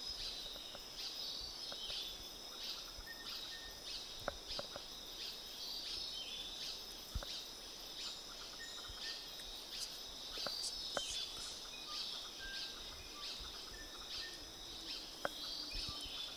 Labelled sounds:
Song Wren (Cyphorhinus phaeocephalus)
- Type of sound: song